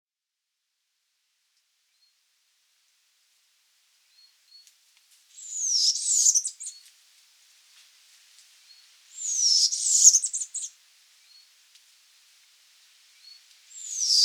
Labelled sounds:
Bananaquit (Coereba flaveola)
- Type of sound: song
- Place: Saba, Bottom Mountain Trail to Summit Mt Scenery, Netherlands
- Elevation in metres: 340
- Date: 2023-11-30 11:02